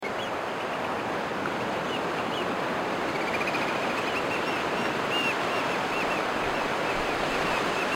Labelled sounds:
Pied Oystercatcher (Haematopus longirostris)
- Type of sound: call
- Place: Killarney, Victoria, Australia
- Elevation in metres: 0
- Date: 2017-07-09 14:00
- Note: Two birds displaying/interacting on a beach. One is calling. A big wave comes in and they fly off calling